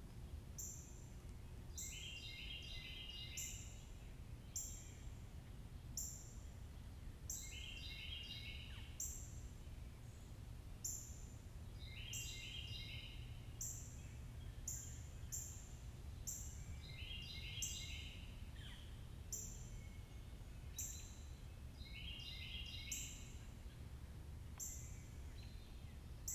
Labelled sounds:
Northern Cardinal (Cardinalis cardinalis)
- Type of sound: call